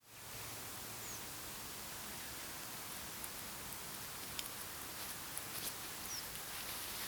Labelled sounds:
Red-throated Pipit (Anthus cervinus)
- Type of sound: flight call
- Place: Leusden, Leusden, Utrecht, Netherlands
- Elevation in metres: 10
- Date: 2020-10-02 12:00
- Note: telpost Hazewater